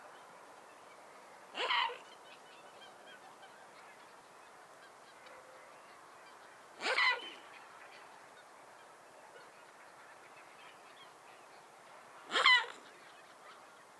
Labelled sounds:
Mute Swan (Cygnus olor)
- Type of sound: alarm call
- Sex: female
- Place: Oudewater, Oudewater, Utrecht, Netherlands
- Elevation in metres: 0
- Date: 2019-11-05 16:30
- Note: Given by the female swimming in front of het partner and a 1st winter. It probably was a reaction to my close presence